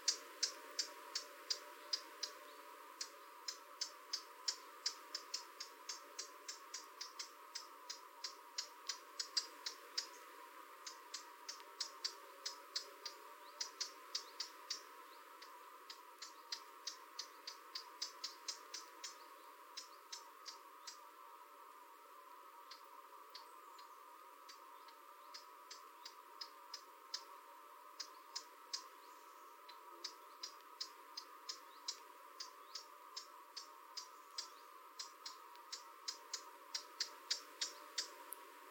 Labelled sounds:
Eurasian Blackcap (Sylvia atricapilla)